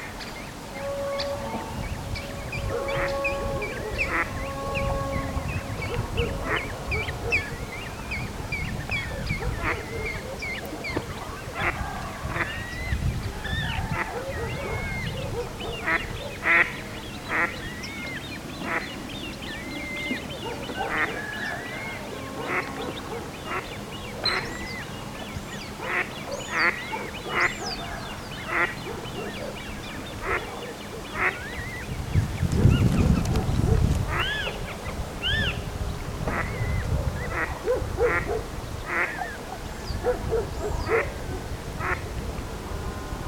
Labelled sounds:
Mallard (Anas platyrhynchos)
- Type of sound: alarm call